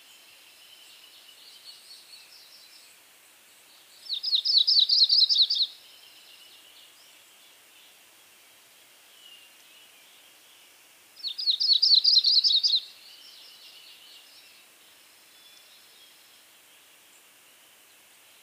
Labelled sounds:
Audubon's Warbler (Setophaga auduboni)
- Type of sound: song